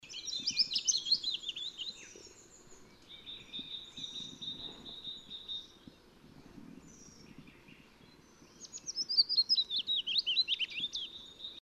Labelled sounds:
Willow Warbler (Phylloscopus trochilus)
- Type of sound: song
- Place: Torrent de Masquefa, Spain
- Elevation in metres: 180
- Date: 2017-05-01 09:00
- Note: Migrant